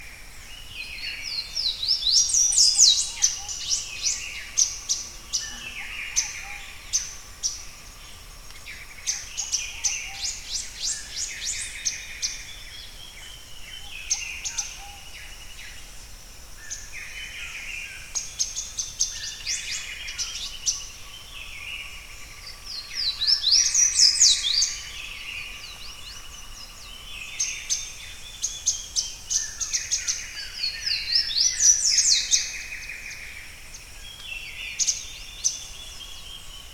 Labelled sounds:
Golden-crowned Warbler (Basileuterus culicivorus)
- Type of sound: call, song
- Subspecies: auricapilla
- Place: Carajás, Salobo area, Pará, Brazil
- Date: 2005-01-15 08:00
- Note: ID certainty 100%. (Archiv. tape 354 side B track 12 seq. A)